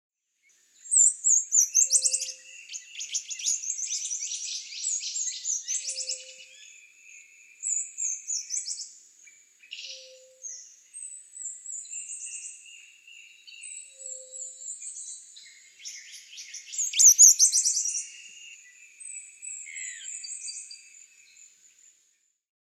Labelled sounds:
Reddish Hermit (Phaethornis ruber)
- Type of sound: song
- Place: Mozeskreek area, W Suriname, Suriname
- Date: 2014-03-14 10:00